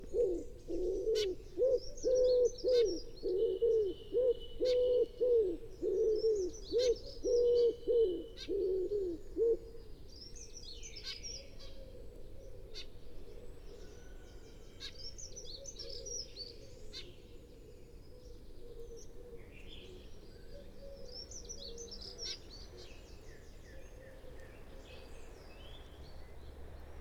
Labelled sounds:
Common Wood Pigeon (Columba palumbus)
- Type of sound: call
- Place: Ryedale District (near Helperthorpe), North Yorkshire, England, United Kingdom
- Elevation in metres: 80
- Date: 2016-04-07 05:23